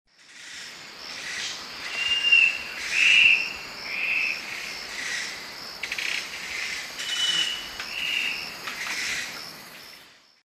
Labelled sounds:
Black-spotted Bare-eye (Phlegopsis nigromaculata)
- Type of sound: song
- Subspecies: nigromaculata
- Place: Sucumbíos: 'La Selva Jungle Lodge', n bank Río Napo, Ecuador
- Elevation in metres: 220